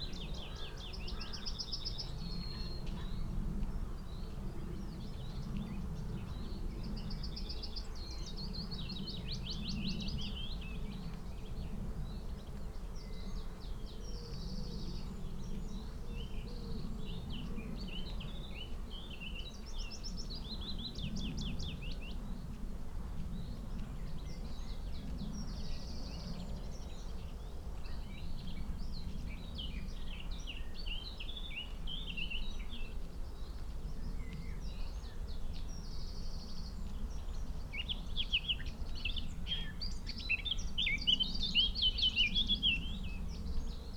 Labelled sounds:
Eurasian Blackcap (Sylvia atricapilla)
- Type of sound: song